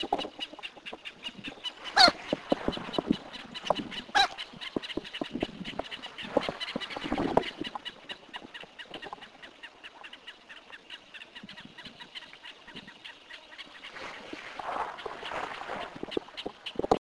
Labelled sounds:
Azure Gallinule (Porphyrio flavirostris)
- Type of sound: song
- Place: Los Llanos - Hato el Cedral, Venezuela
- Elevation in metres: 50